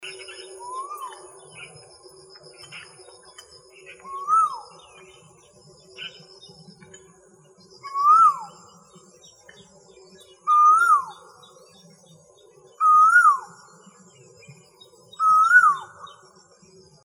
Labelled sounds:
Asian Koel (Eudynamys scolopaceus)
- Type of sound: song
- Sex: male
- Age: adult
- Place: Maipo, Hong Kong, China
- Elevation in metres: 0
- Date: 2017-06-23 07:30